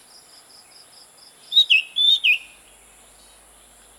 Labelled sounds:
Common Iora (Aegithina tiphia)
- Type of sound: call
- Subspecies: horizoptera
- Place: Sumatra, Kabupaten Pelalawan, Riau, Indonesia
- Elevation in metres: 10
- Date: 2019-06-08 16:30
- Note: 1kHz HPF -6dB